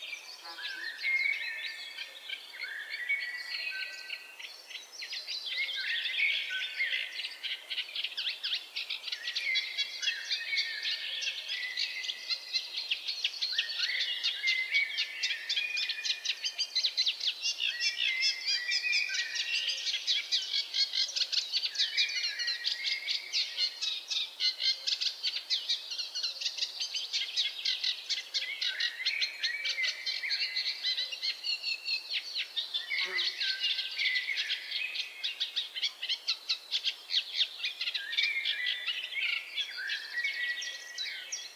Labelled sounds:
Eurasian Reed Warbler (Acrocephalus scirpaceus)
- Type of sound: song